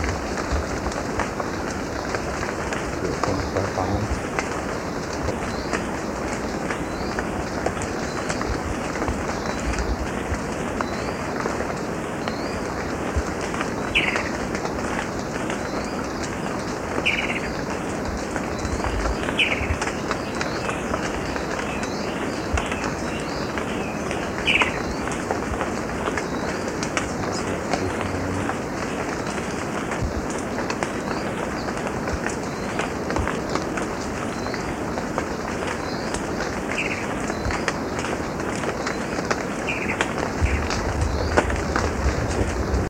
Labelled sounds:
Bicolored Antvireo (Dysithamnus occidentalis)
- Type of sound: call